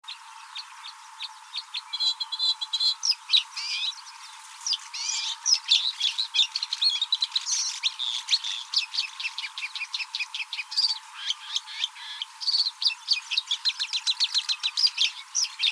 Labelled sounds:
Bluethroat (Luscinia svecica)
- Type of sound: song
- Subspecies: pallidogularis
- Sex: male
- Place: Kazminwody, Saryagash District, South Kazakhstan, Kazakhstan
- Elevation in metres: 360
- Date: 2014-05-13 07:00